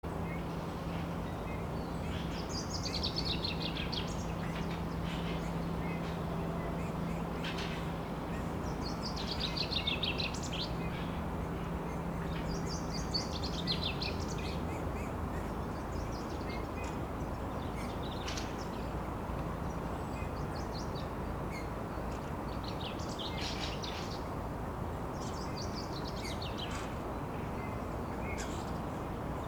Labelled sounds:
Common Chaffinch (Fringilla coelebs)
- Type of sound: song
- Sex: male
- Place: Viktoriya, gorod Cheboksary, Chuvashia, Russian Federation
- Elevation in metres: 120
- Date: 2023-03-23 10:00